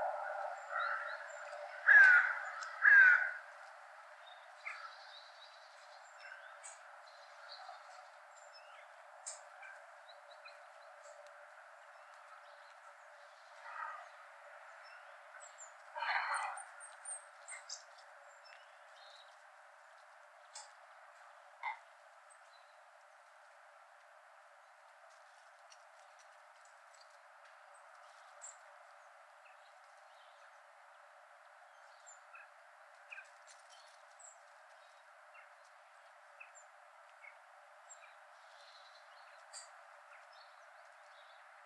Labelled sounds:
Carrion Crow (Corvus corone)
- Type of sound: call